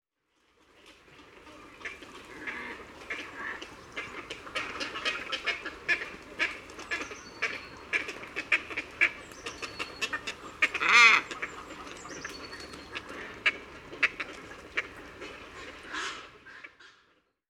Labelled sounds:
Pygmy Cormorant (Microcarbo pygmaeus)
- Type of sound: call
- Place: Crișan, Crisan, Județul Tulcea, Romania
- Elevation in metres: 0
- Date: 1998-05-01 15:00
- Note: Adults, in a mixed colony. One strong cry of Egretta garzetta. Nycticorax nicticorax at the end